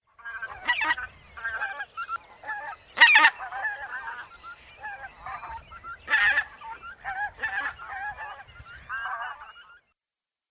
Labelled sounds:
Greater White-fronted Goose (Anser albifrons)
- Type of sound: flight call
- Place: Matsalu, Lihula Parish, Lääne County, Estonia
- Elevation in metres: 20
- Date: 2008-05-01 06:00